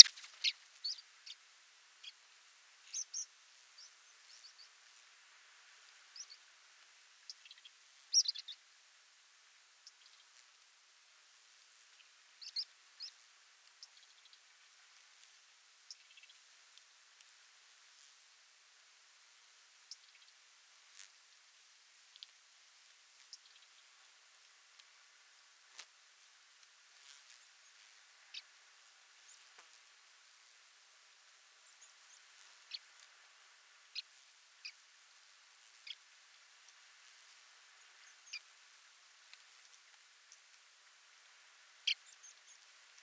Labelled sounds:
European Rock Pipit (Anthus petrosus)